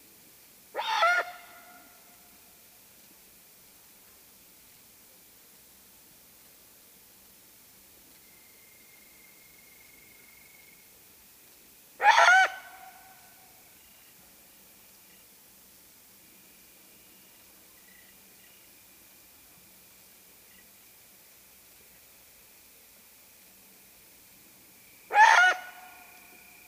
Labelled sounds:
Great Horned Owl (Bubo virginianus)